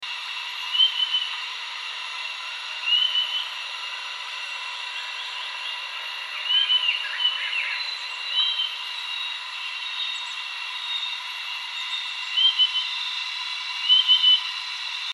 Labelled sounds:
Celestial Monarch (Hypothymis coelestis)
- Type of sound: song
- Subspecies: coelestis
- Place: Mindanao: Bislig; PICOP, Philippines
- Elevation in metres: 100
- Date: 2010-04-19